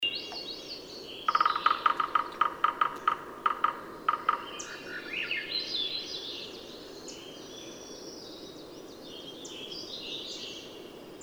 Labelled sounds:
Red-naped Sapsucker (Sphyrapicus nuchalis)
- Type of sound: drumming
- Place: Trout Creek, Wells Gray Provincial Park, British Columbia, Canada
- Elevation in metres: 750
- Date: 2014-06-28 06:17
- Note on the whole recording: Individual No 2 recorded drumming here; counter-drumming with two other birds, one from early in the recording, and another after the middle